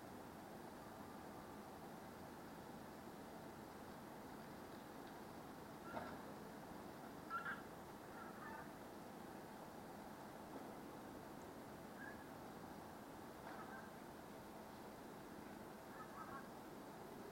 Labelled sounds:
Tundra Bean Goose (Anser serrirostris)